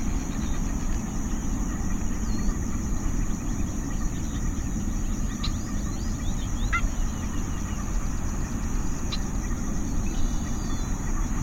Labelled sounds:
Red-winged Blackbird (Agelaius phoeniceus)
- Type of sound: call